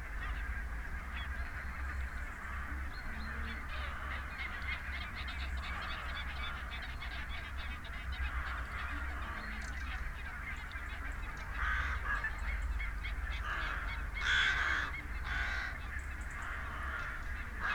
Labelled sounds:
Rook (Corvus frugilegus)